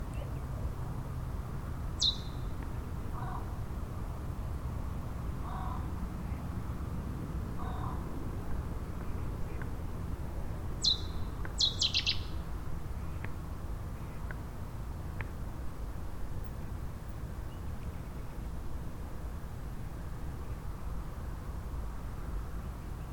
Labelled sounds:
Cetti's Warbler (Cettia cetti)
- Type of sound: song
- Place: Leidschendam, Leidschendam-Voorburg, Zuid-Holland, Netherlands
- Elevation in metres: 0
- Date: 2021-05-15 02:56